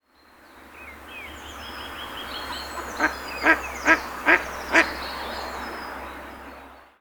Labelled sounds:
Mallard (Anas platyrhynchos)
- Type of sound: call
- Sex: female
- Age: adult
- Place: Viborg, Viborg Municipality, Central Denmark Region, Denmark
- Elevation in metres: 10
- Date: 2023-03-19 13:36